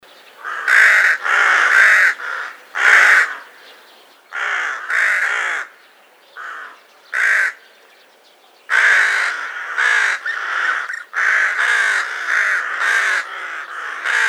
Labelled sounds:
Rook (Corvus frugilegus)
- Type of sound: call
- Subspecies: pastinator
- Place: nr Mongolica Hotel, Songino Khairkhan, Ulaanbaatar, Mongolia
- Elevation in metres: 1200
- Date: 2019-05-23 07:09
- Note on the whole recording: At a small rookery (colony)